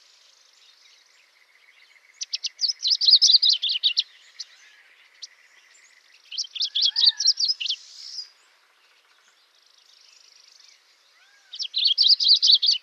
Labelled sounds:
Audubon's Warbler (Setophaga auduboni)